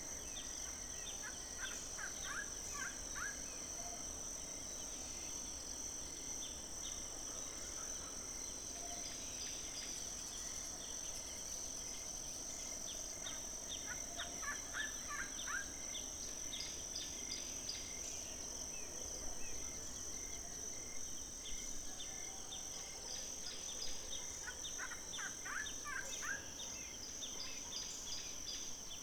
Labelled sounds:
Falkenstein's Greenbul (Chlorocichla falkensteini)
- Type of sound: song